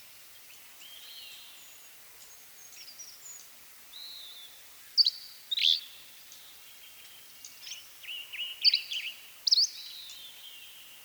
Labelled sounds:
American Dusky Flycatcher (Empidonax oberholseri)
- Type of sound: song